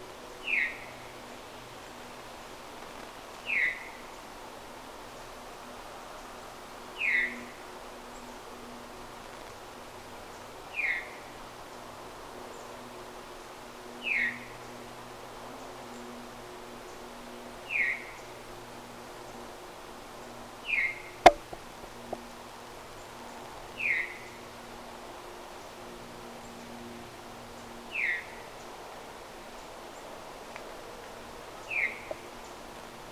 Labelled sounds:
Veery (Catharus fuscescens)
- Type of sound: call